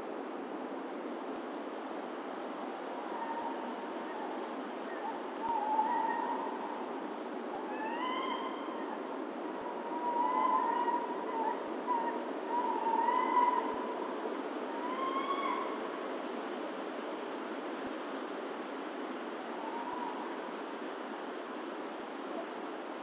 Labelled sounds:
Tawny Owl (Strix aluco)
- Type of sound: call